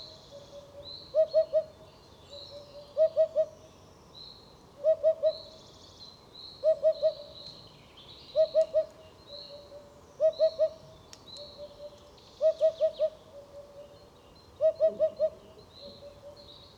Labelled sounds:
Eurasian Hoopoe (Upupa epops)
- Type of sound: song